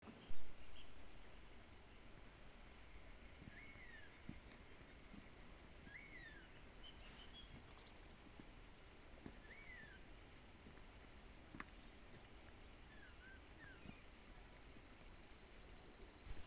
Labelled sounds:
Greyish-crowned Leafbird (Chloropsis lazulina)
- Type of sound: call
- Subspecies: melliana
- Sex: male
- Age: adult
- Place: Fuzhou National Forest Park (near Fuzhou), Fujian, China
- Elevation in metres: 90
- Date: 2023-01-20 08:26